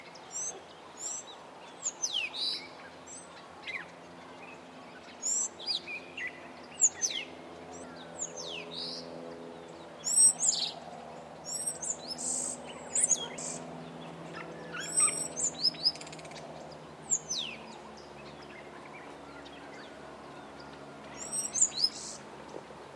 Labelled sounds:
Southern Black Flycatcher (Melaenornis pammelaina)
- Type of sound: song
- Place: Port Alfred (near Bathurst), Western District, Eastern Cape, South Africa
- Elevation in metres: 200
- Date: 2017-06-24 08:00
- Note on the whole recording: Two flycatchers seen calling from tall trees beside a dam in the early morning in mid winter